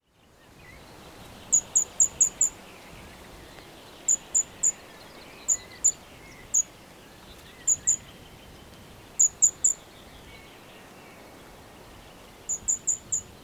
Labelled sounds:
Goldcrest (Regulus regulus)
- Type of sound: begging call, call
- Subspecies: azoricus
- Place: Azores, Portugal
- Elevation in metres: 550
- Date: 2015-07-05 11:00
- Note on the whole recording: An adult collecting insects and feeding a young (begging calls begin at 00:35)